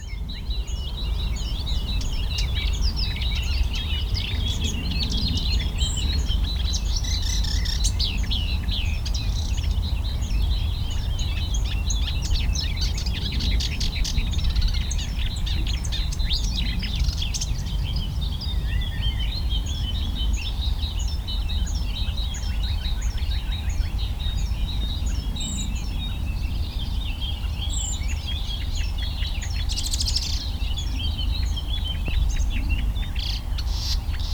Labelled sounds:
Marsh Warbler (Acrocephalus palustris)
- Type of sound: song
- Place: Marais de la Versoix, Divonne, Ain, France
- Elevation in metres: 480
- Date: 2013-05-17 10:30